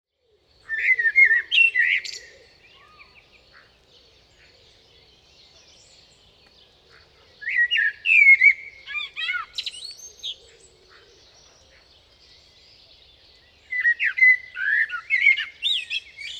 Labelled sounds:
Common Blackbird (Turdus merula)
- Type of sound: song
- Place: Saint-Ilpize, Haute-Loire, Auvergne-Rhône-Alpes, France
- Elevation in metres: 500
- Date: 2023-06-21 06:35